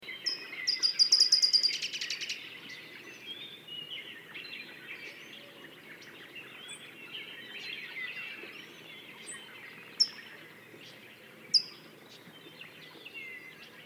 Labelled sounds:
California Towhee (Melozone crissalis)
- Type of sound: call, song
- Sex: male
- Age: adult
- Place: Sand Creek Road, Colusa County, California, United States
- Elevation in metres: 140
- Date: 2023-02-10 08:33
- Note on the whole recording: same individual as other recording with just calls